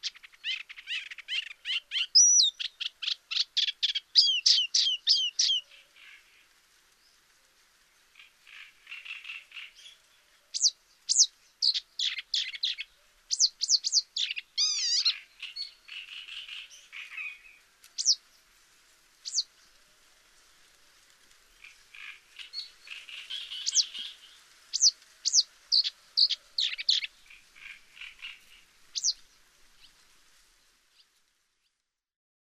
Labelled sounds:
Paddyfield Warbler (Acrocephalus agricola)
- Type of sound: song